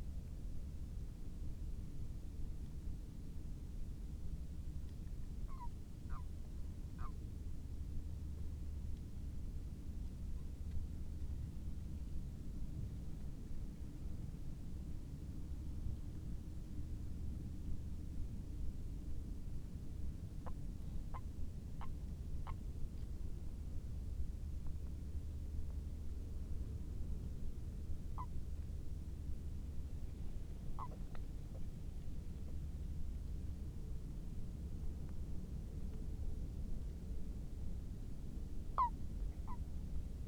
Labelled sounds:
Common Toad (Bufo bufo)
- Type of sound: advertisement call